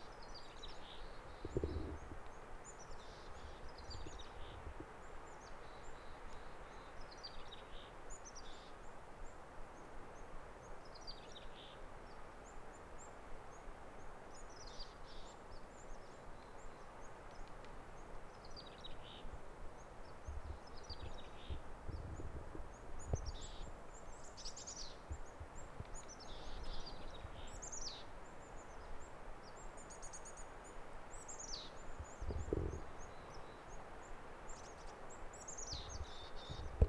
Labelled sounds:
Mountain Chickadee (Poecile gambeli)